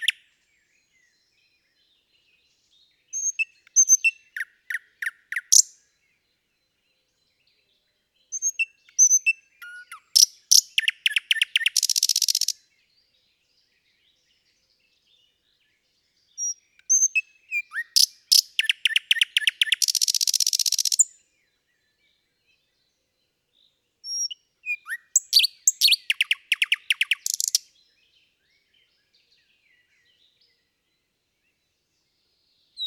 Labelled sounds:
Thrush Nightingale (Luscinia luscinia)
- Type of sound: song